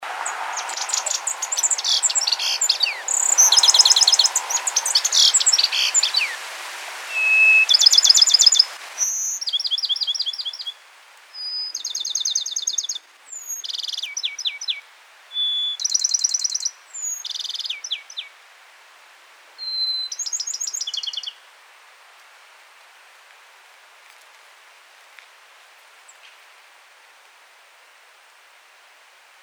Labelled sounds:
Bachman's Sparrow (Peucaea aestivalis)
- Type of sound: call, song
- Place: 1 (near Merryville), Beauregard, Louisiana, United States
- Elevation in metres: 30
- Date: 2009-04-29 15:30